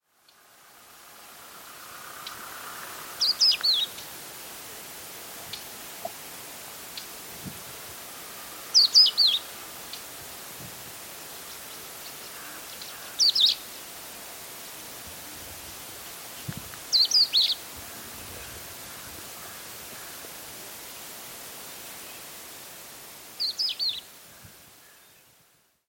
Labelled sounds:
Malabar Lark (Galerida malabarica)
- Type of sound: song
- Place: Blue Mormon Hotel, Bhimashankar, India
- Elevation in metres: 1000
- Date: 2011-01-09 07:57
- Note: Habitat: Open grassy patch with cottages near forest